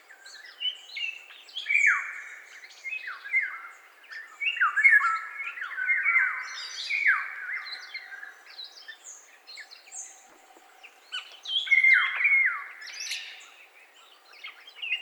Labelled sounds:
Eurasian Golden Oriole (Oriolus oriolus)